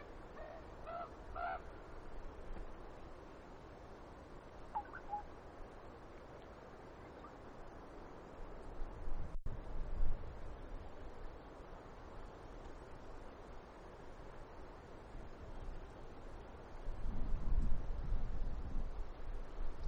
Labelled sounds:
Northern Raven (Corvus corax)
- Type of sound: call